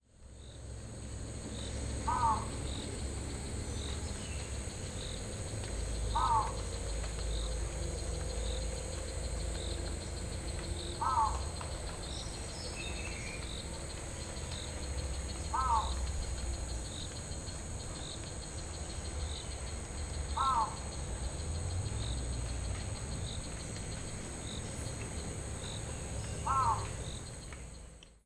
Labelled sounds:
Broad-billed Motmot (Electron platyrhynchum)
- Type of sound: song
- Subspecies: minus
- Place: Puerto Viejo de Sarapiqui, Sarapiqui, Heredia Province, Costa Rica
- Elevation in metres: 40
- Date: 2017-11-13 10:00